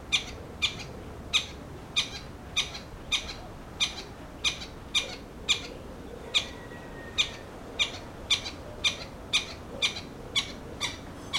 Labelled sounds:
Velasquez's Woodpecker (Melanerpes santacruzi)
- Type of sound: call